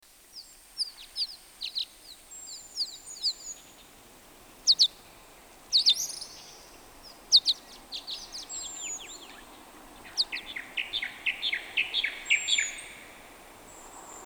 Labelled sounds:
Bahama Swallow (Tachycineta cyaneoviridis)
- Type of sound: call
- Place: The Y, South Abaco, Bahamas
- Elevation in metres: 10
- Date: 2016-05-19 09:20
- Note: a few calls from a small group of birds flying through tall, open pine forest